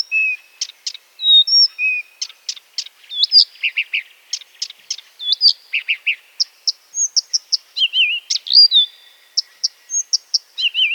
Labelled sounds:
Blyth's Reed Warbler (Acrocephalus dumetorum)
- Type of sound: song